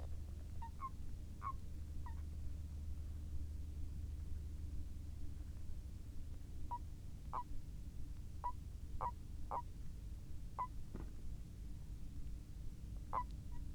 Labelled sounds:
Common Toad (Bufo bufo)
- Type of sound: advertisement call